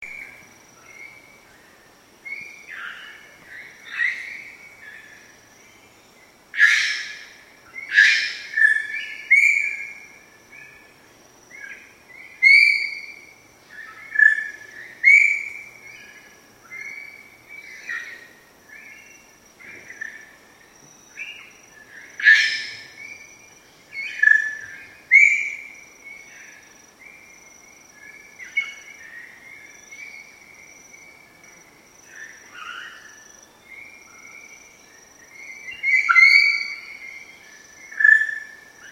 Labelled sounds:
Three-wattled Bellbird (Procnias tricarunculatus)
- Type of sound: call, song
- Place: Sierra de Agalta, Sector El Ocotal, Departamento de Olancho, Honduras
- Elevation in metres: 1400
- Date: 2018-09-15 13:30